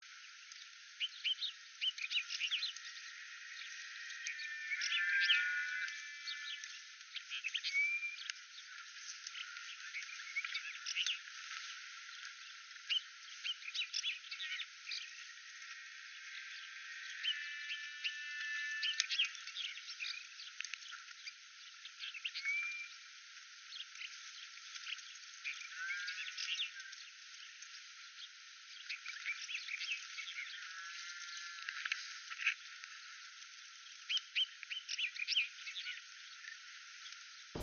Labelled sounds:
Desert Finch (Rhodospiza obsoleta)
- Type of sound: call, song
- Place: Aral District, Kyzylorda Province, Kazakhstan
- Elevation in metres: 50
- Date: 2014-04-29 11:30